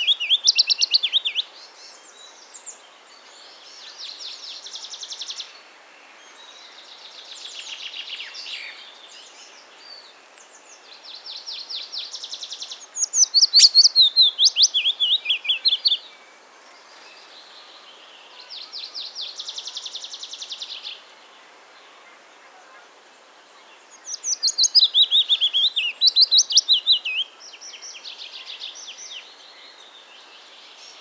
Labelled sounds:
Willow Warbler (Phylloscopus trochilus)
- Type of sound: song